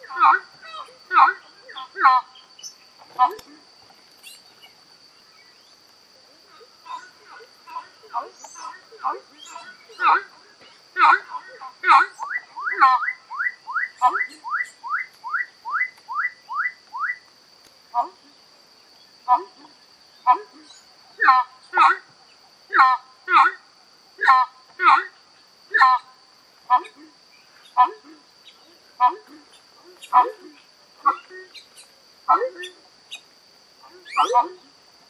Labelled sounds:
Horned Screamer (Anhima cornuta)
- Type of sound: song